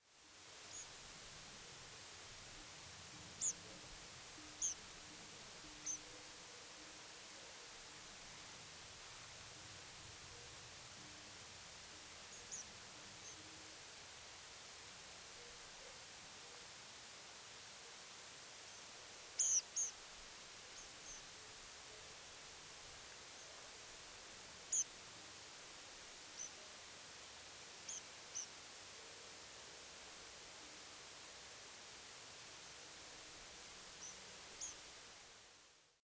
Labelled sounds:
Tree Pipit (Anthus trivialis)
- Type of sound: flight call
- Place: Trizac, Cantal, Auvergne-Rhône-Alpes, France
- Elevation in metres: 1300
- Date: 2017-09-16 07:10
- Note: Migration. High-pass filtered (500Hz, 12dB)